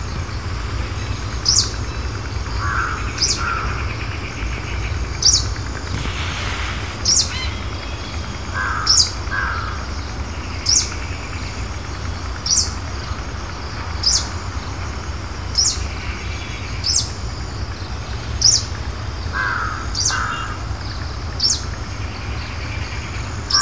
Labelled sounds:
Greenish Warbler (Phylloscopus trochiloides)
- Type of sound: aberrant